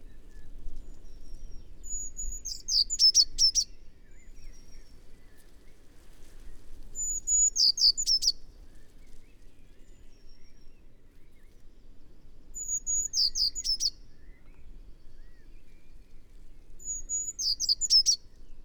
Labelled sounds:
Eurasian Blue Tit (Cyanistes caeruleus)
- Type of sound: call